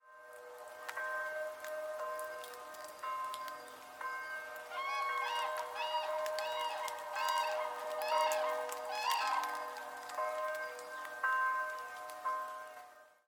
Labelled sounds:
Common Crane (Grus grus)
- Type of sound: song
- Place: Gmina Goczałkowice-Zdrój (near Zabłocie), Powiat cieszyński, Śląskie, Poland
- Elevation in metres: 260
- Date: 2021-02-24 07:00